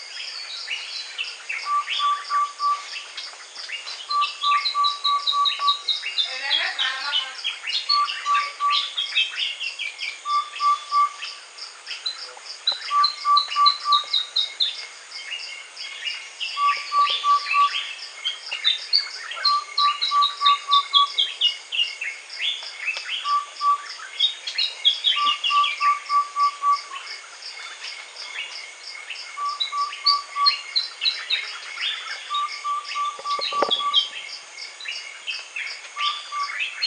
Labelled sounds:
White-spotted Flufftail (Sarothrura pulchra)
- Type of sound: song